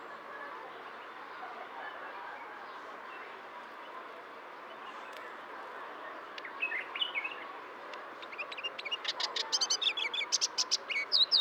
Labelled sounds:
Sykes's Warbler (Iduna rama)
- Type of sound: song